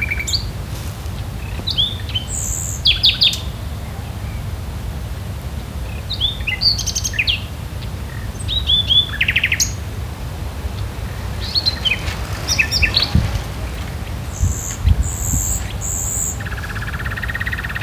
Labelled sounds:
Common Nightingale (Luscinia megarhynchos)
- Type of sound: song